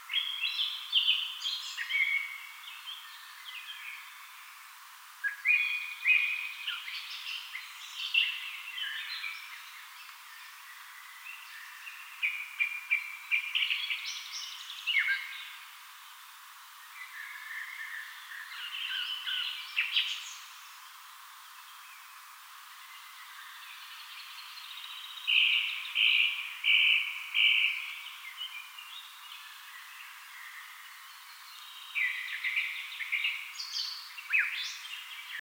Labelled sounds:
Song Thrush (Turdus philomelos)